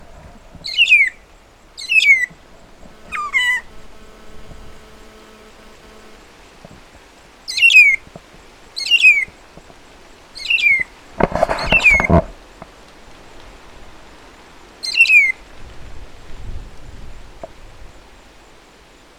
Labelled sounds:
Magpie Shrike (Urolestes melanoleucus)
- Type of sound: song
- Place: Kruger NP, South Africa
- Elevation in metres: 280
- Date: 2014-04-10 15:00